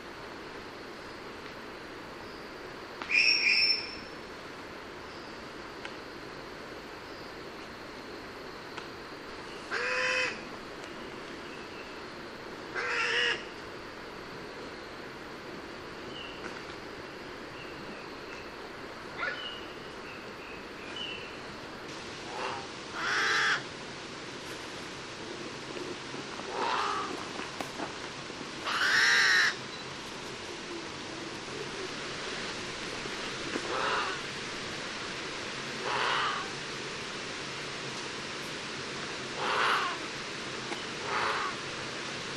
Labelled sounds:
New Caledonian Crow (Corvus moneduloides)
- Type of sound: call